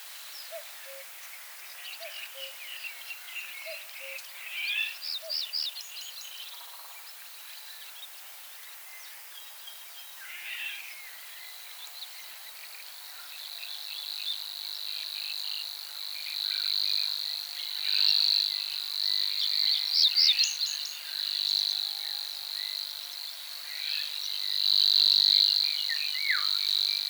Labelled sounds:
Savi's Warbler (Locustella luscinioides)
- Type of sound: song